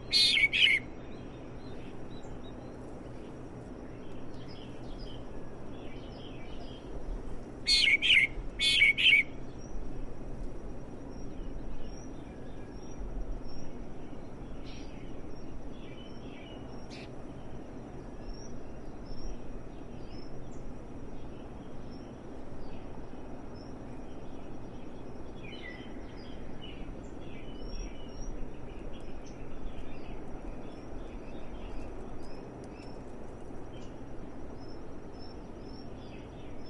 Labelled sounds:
Large Ground Finch (Geospiza magnirostris)
- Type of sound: song